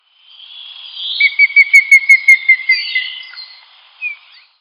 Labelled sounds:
Grey-headed Woodpecker (Picus canus)
- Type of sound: song
- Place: Venjan, Mora Municipality, Dalarnas län, Sweden
- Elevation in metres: 280
- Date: 2024-04-13 10:10